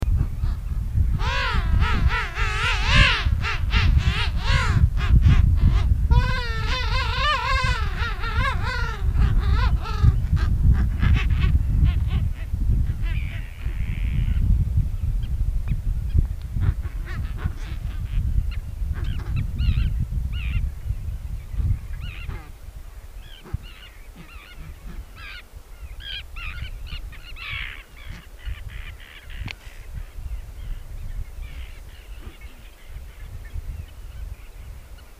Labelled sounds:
King Penguin (Aptenodytes patagonicus)
- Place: San Clemente, Chile
- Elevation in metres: 2